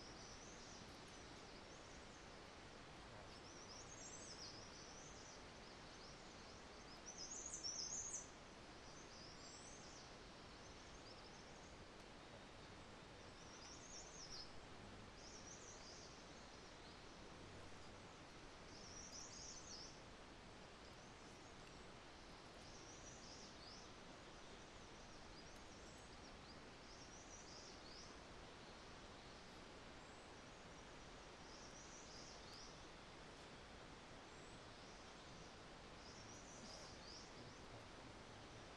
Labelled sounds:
Kloss's Leaf Warbler (Phylloscopus ogilviegranti)
- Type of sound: song